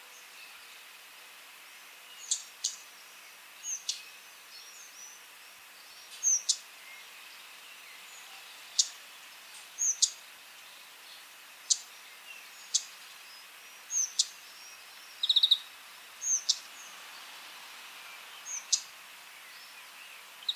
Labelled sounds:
Mediterranean Flycatcher (Muscicapa tyrrhenica)
- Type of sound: call